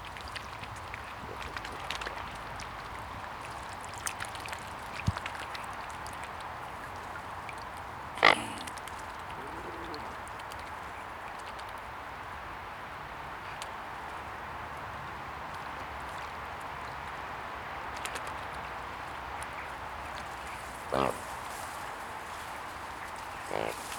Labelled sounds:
Mute Swan (Cygnus olor)
- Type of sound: call